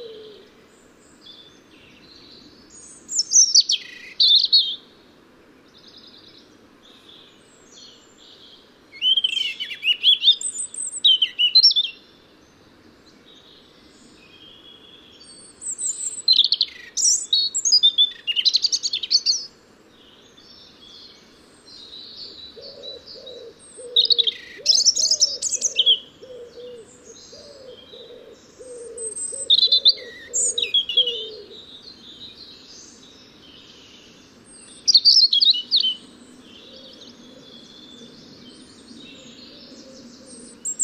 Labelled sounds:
European Robin (Erithacus rubecula)
- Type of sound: song